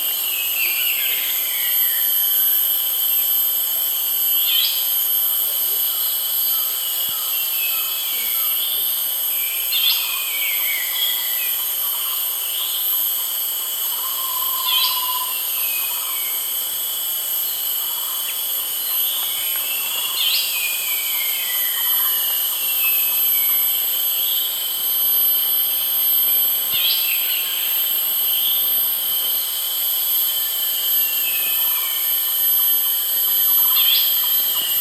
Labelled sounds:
Finsch's Bulbul (Iole finschii)
- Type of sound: song